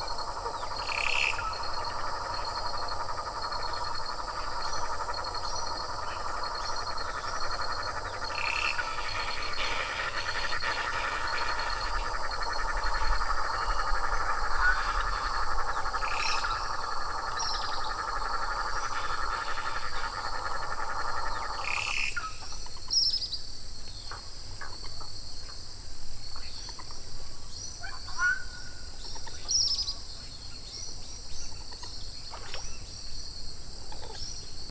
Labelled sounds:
Greater Ani (Crotophaga major)
- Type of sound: call